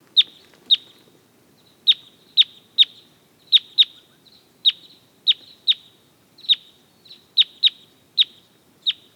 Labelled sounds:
Red Crossbill (Loxia curvirostra)
- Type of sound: call
- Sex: male
- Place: Kielder Forest, Northumberland, England, United Kingdom
- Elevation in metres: 200
- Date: 1990-11-11 09:30
- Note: 'dyip' contact call; unprocessed